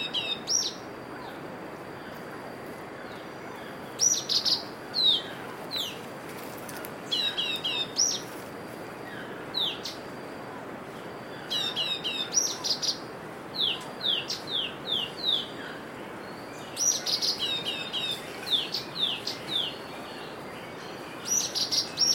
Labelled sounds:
Orange-bellied Euphonia (Euphonia xanthogaster)
- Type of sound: song